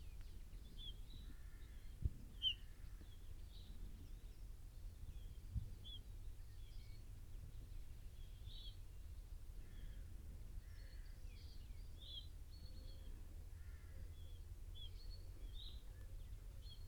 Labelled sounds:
Eurasian Bullfinch (Pyrrhula pyrrhula)
- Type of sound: call
- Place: Ryedale District (near West Lutton), North Yorkshire, England, United Kingdom
- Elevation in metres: 100
- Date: 2016-03-13 07:31